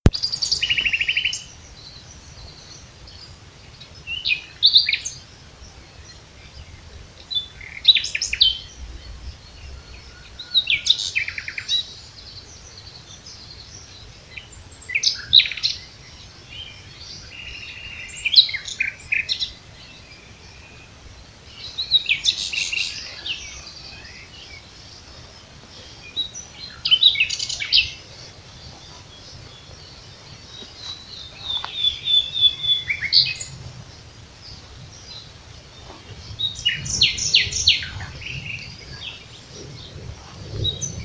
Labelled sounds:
Common Nightingale (Luscinia megarhynchos)
- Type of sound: song
- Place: Soto del Real - Reserva de la biosfera Cuencas altas de los ríos Manzanares, Lozoya y Guadarrama, Spain
- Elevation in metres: 900
- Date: 2019-04-15 10:24
- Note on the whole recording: Pequeño bosque clareado de arroyo, junto a pastos. Robles, Quejigos, Rosal silvestre, Majuelo en un día Semi-nublado a 13º. Grabación integra